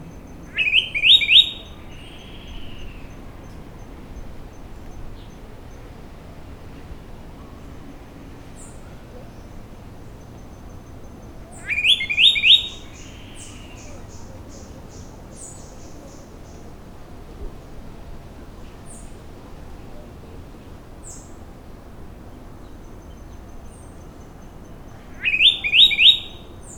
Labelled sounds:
Helmeted Manakin (Antilophia galeata)
- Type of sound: song
- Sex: male
- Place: Brasilia, Federal District, Brazil
- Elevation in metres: 1100
- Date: 2016-02-24 10:30